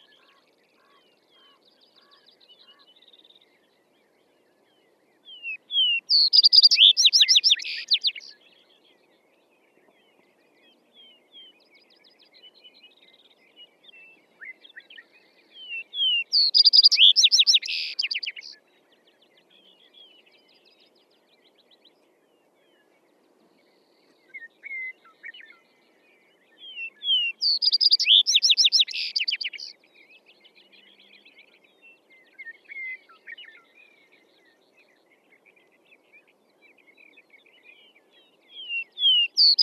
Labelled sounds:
Vesper Sparrow (Pooecetes gramineus)
- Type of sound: song